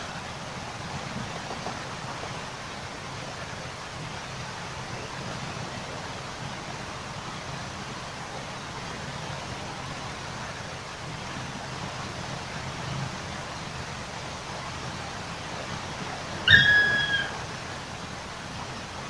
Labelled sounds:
Black Woodpecker (Dryocopus martius)